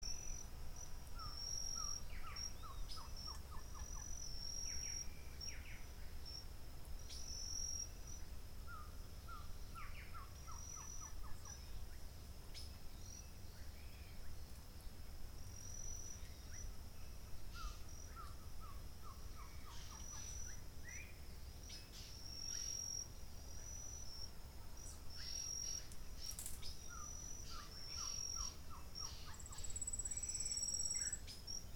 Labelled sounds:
Blackish-grey Antshrike (Thamnophilus nigrocinereus)
- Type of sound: song
- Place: La Candelaria, vereda El Guira (Tauramena, Casanare), Colombia
- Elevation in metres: 190
- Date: 2015-05-05 06:09